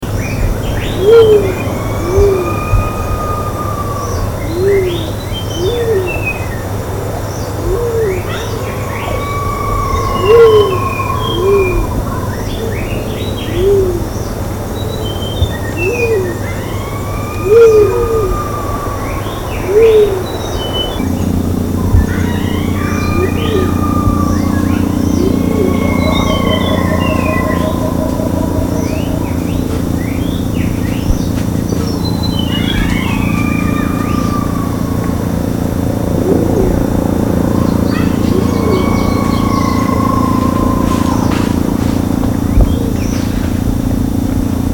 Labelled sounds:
Philippine Megapode (Megapodius cumingii)
- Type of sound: song
- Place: Camiguin Norte, Babuyan Islands, Philippines
- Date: 2004-01-04
- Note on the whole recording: bird singing from calling ground